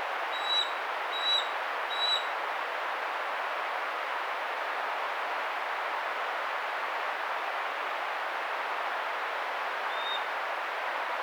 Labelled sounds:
Harris's Hawk (Parabuteo unicinctus)